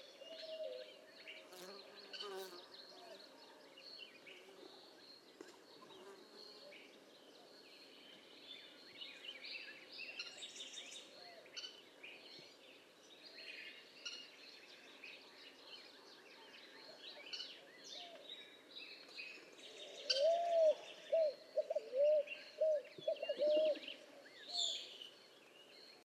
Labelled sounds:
Red-billed Pigeon (Patagioenas flavirostris)